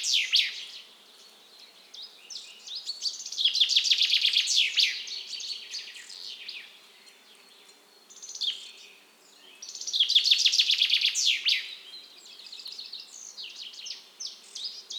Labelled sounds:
Common Chaffinch (Fringilla coelebs)
- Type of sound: song